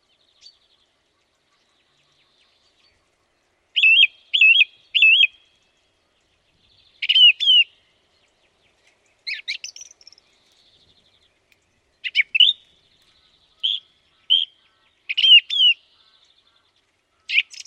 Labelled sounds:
Song Thrush (Turdus philomelos)
- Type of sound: song